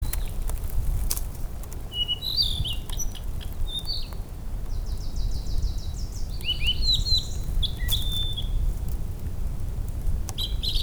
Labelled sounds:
Blue-and-white Flycatcher (Cyanoptila cyanomelana)
- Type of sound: song
- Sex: male
- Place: Chernigovskiy rayon, Primorskiy kray, Russian Federation
- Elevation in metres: 180
- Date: 2015-05-02 08:30